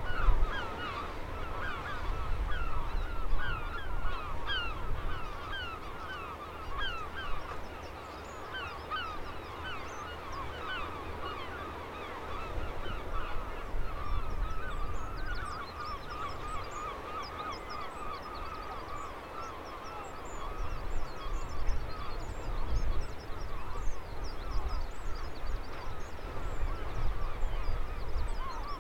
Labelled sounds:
European Herring Gull (Larus argentatus)